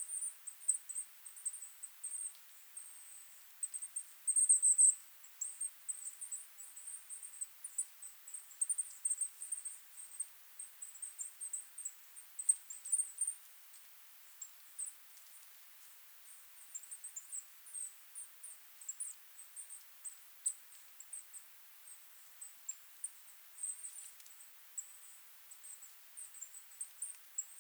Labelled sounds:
Golden-crowned Kinglet (Regulus satrapa)
- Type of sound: call